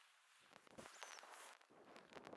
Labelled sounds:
Red-throated Pipit (Anthus cervinus)
- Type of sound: flight call
- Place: Ancumtoun, Orkney, Scotland, United Kingdom
- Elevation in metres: 10
- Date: 2023-11-01 11:30